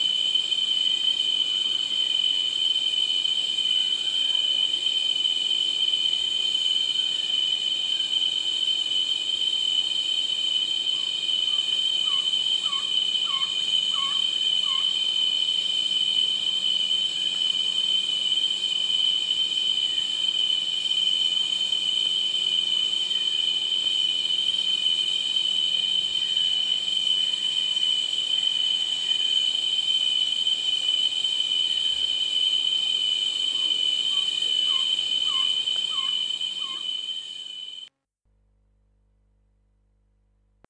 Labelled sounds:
Red-naped Trogon (Harpactes kasumba)
- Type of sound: song